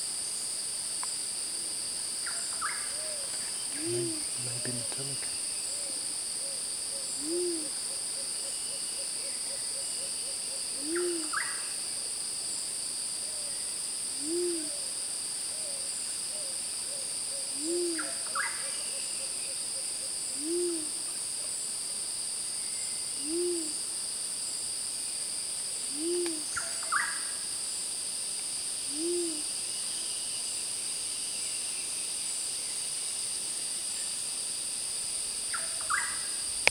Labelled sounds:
Banded Fruit Dove (Ptilinopus cinctus)
- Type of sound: song
- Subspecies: cinctus
- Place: Lakawahi area, southern peninsula, Romang Island, Indonesia
- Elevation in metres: 300
- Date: 2010-10-19 11:30